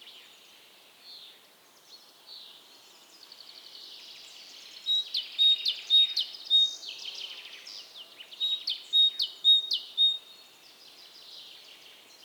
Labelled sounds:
Great Tit (Parus major)
- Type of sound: song